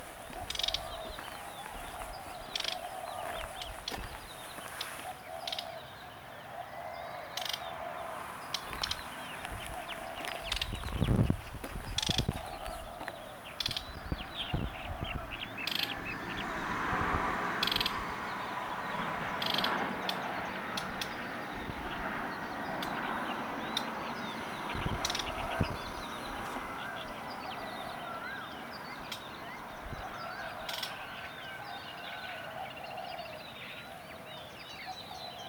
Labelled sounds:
Oriental Reed Warbler (Acrocephalus orientalis)
- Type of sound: call
- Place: Shuanglihu Wetland, Taiwan
- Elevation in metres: 0
- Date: 2018-04-29 07:18
- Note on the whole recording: Typical call